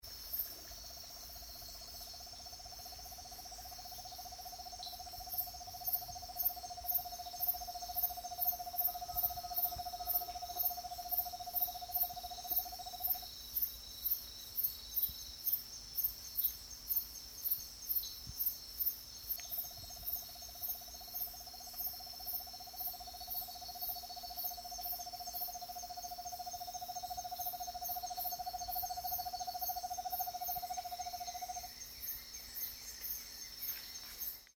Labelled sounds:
Black-capped Screech Owl (Megascops atricapilla)
- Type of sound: song
- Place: Folha Seca, Ubatuba, São Paulo, Brazil
- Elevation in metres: 5
- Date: 2011-11-09